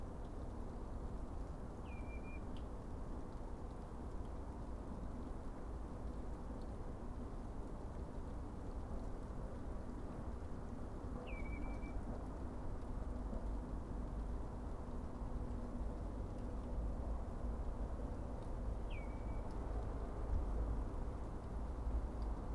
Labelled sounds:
Common Redshank (Tringa totanus)
- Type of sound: nocturnal flight call
- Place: Great Britain (near Huddersfield), West Yorkshire, England, United Kingdom
- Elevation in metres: 150
- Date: 2023-03-17 23:21